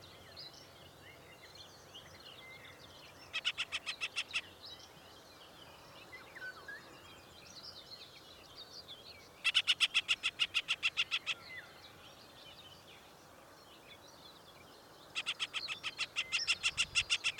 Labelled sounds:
Hen Harrier (Circus cyaneus)